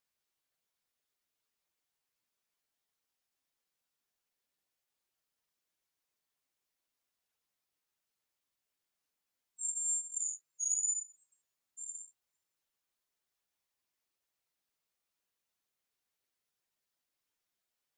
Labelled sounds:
Hazel Grouse (Tetrastes bonasia)
- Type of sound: song full